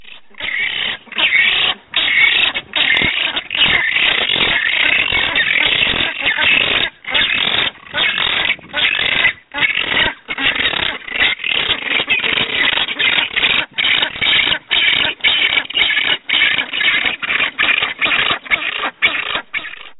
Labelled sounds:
Southern Rockhopper Penguin (Eudyptes chrysocome)
- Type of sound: song
- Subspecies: filholi
- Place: Jardin Japonais, Possession Island, Crozet, France
- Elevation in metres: 5
- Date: 2006-01-04 12:30